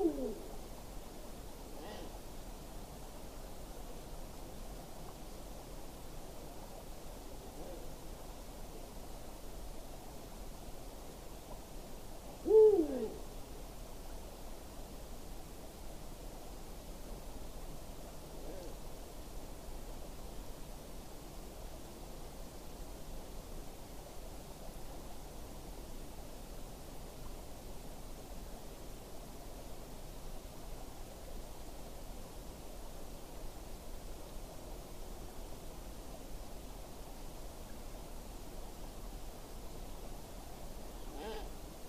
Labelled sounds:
Eurasian Eagle-Owl (Bubo bubo)